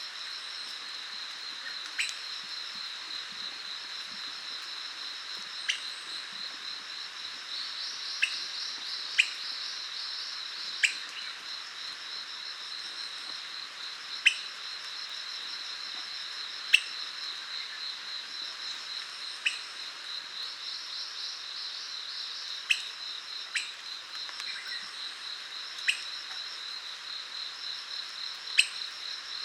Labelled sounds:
Okinawa Woodpecker (Dendrocopos noguchii)
- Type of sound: call